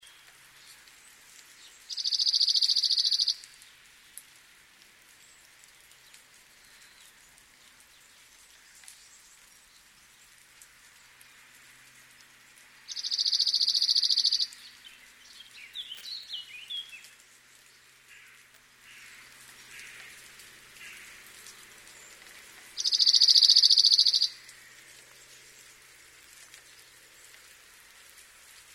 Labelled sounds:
Cirl Bunting (Emberiza cirlus)
- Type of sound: song
- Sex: male
- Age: adult
- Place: Sassari, Provincia di Sassari, Sardegna, Italy
- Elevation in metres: 60
- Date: 2023-04-02 11:00